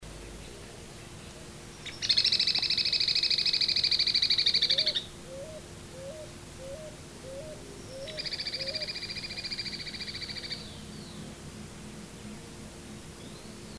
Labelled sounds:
Checkered Woodpecker (Veniliornis mixtus)
- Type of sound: call
- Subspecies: malleator
- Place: Tucumán: Quilmes road, Argentina
- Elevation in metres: 1770
- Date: 2010-03-01 07:30